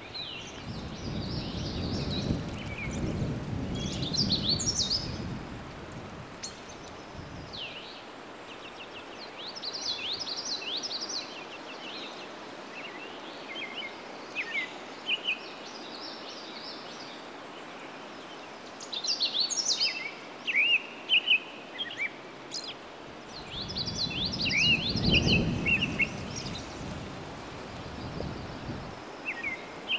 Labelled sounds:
Canada Warbler (Cardellina canadensis)
- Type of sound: song